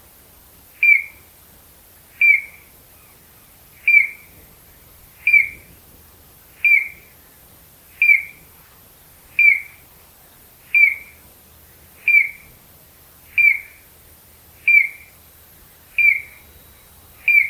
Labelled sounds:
Collared Crescentchest (Melanopareia torquata)
- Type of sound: call